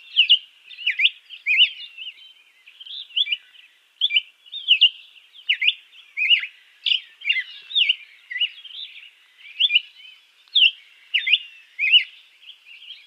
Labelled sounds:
Black-headed Grosbeak (Pheucticus melanocephalus)
- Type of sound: dawn song